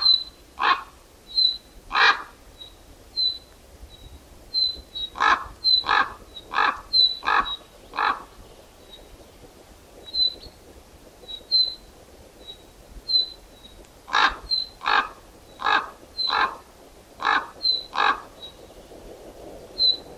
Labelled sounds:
Northern Raven (Corvus corax)
- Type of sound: call